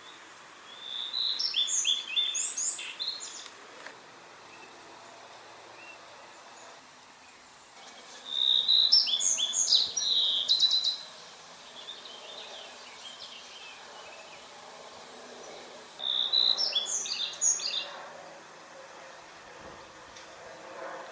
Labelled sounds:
Common Redstart (Phoenicurus phoenicurus)
- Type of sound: song